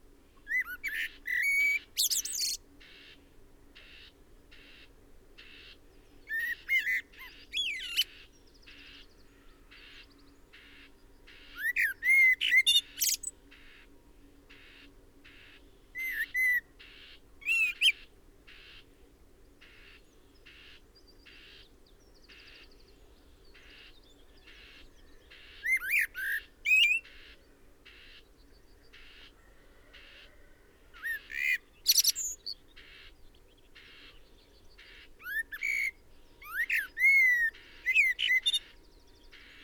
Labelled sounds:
Common Blackbird (Turdus merula)